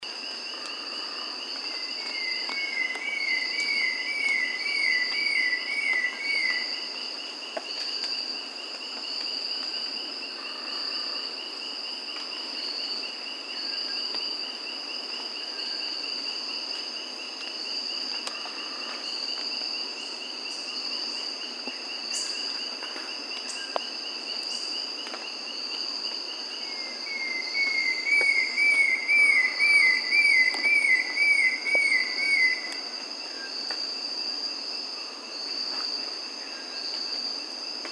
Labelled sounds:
Black-throated Antshrike (Frederickena viridis)
- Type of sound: song
- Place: Brownsberg, Suriname
- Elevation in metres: 450
- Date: 2011-03-17 07:50
- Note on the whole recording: Response to whistled imitation; perched 1-2m up off forest floor downslope. Semi-open understory near collapsed vine tangle. Young male. Photo: